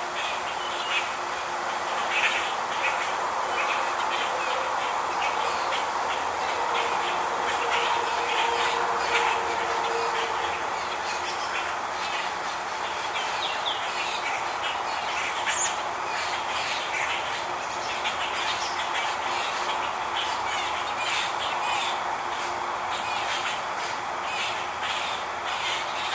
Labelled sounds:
Common Grackle (Quiscalus quiscula)
- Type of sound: flight call